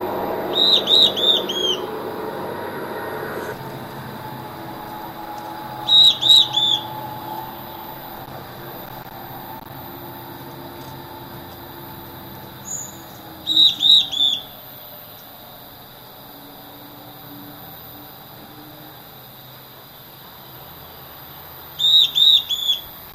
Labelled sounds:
Euler's Flycatcher (Lathrotriccus euleri)
- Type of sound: call
- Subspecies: bolivianus
- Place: Affluente area, San Martin, Peru
- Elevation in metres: 1200
- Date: 2014-05-17 09:30